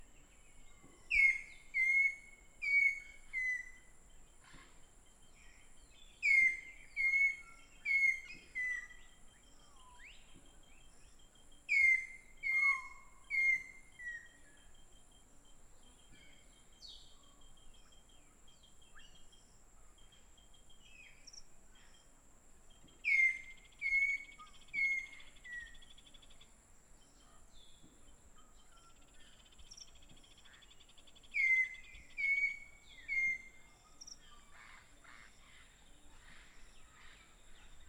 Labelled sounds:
Blue-breasted Kingfisher (Halcyon malimbica)
- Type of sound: song
- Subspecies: dryas
- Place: Sao Andrade, Principe, Sao Tome
- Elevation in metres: 60
- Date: 2013-02-14 16:00
- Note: I did not see this bird. Two were calling and I am going out on a limb to say it is this species, but there is not a lot else it could be. One was calling from mid- to understorey while other was higher up in a tree about 10 m